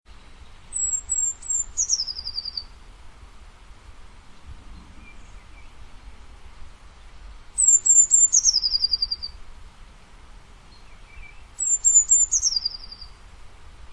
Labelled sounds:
Eurasian Blue Tit (Cyanistes caeruleus)
- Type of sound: call
- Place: PR Grun; Lopeník, Uherské Hradiště, Zlínský kraj, Czech Republic
- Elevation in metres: 600
- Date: 2019-02-17 08:00